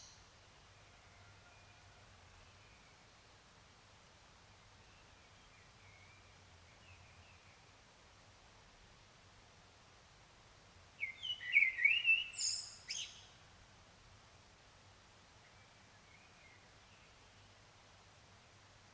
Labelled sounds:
Common Blackbird (Turdus merula)
- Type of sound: song